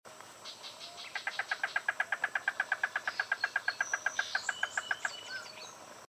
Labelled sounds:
Yellow-billed Cuckoo (Coccyzus americanus)
- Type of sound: call
- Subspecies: occidentalis
- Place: San Bernardino National Wildlife Refuge, Cochise County, Arizona, United States
- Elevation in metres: 1100
- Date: 2008-08-11